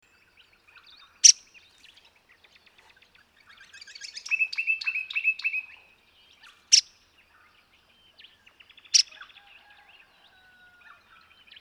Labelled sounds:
New Caledonian Thicketbird (Cincloramphus mariae)
- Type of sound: call
- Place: Pote - Bouirou Road, France
- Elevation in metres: 240
- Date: 2015-12-19 06:00
- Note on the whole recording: calls from one of the same pair as in XC311903, in response to playback